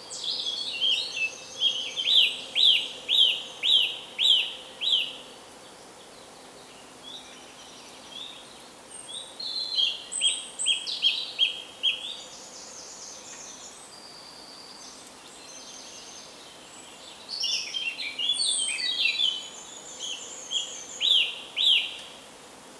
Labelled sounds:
Eurasian Blackcap (Sylvia atricapilla)
- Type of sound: song